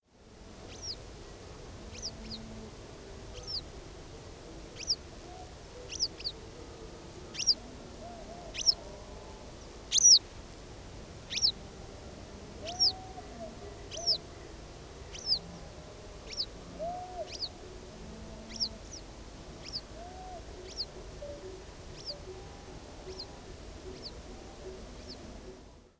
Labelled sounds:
Western Yellow Wagtail (Motacilla flava)
- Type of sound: flight call
- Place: Trizac, Cantal, Auvergne-Rhône-Alpes, France
- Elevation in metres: 1300
- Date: 2020-09-05 07:00
- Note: Migration